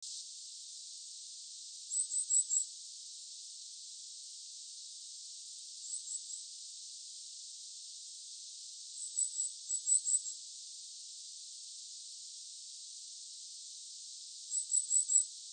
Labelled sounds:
Goldcrest (Regulus regulus)
- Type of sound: call
- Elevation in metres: 500
- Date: 2016-10-29 08:30
- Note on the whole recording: "contact call & frightening call" -- in mixed forest - sound was trapped